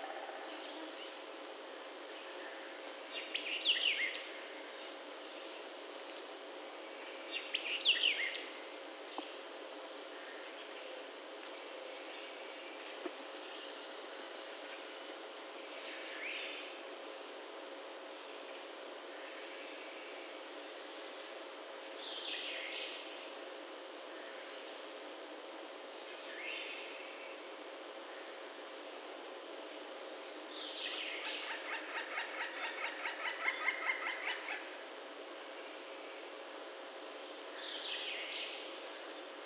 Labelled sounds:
Pileated Woodpecker (Dryocopus pileatus)